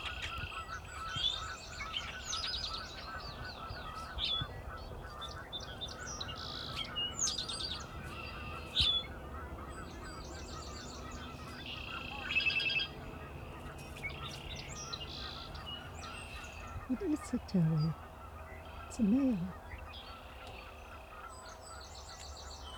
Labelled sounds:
Eastern Towhee (Pipilo erythrophthalmus)
- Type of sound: song